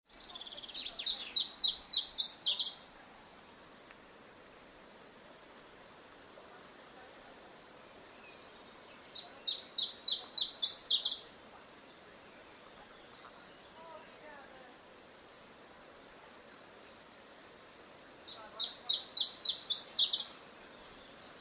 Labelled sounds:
Iberian Chiffchaff (Phylloscopus ibericus)
- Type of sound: song
- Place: Rio Cávado, Paradela, Montalegre, Vila Real, Portugal
- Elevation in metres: 600
- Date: 2019-06-01 13:42